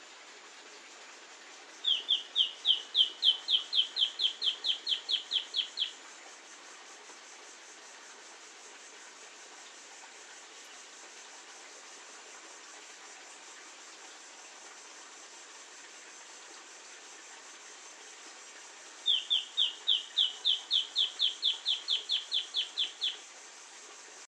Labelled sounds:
Bare-crowned Antbird (Gymnocichla nudiceps)
- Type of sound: song